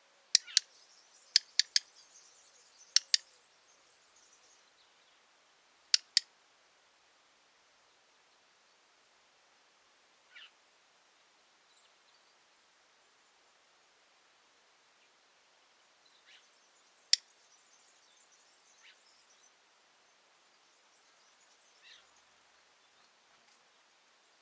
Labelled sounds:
Black Redstart (Phoenicurus ochruros)
- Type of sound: call